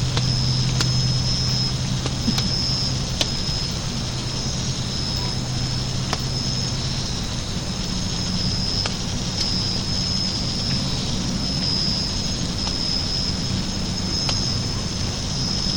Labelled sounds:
Great Potoo (Nyctibius grandis)
- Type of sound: song